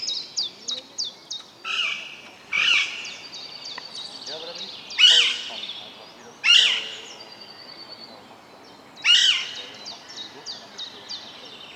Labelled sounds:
Alexandrine Parakeet (Psittacula eupatria)
- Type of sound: call
- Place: Deichvorland Rheinbogen Flittard, Germany
- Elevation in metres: 40
- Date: 2024-03-31 08:28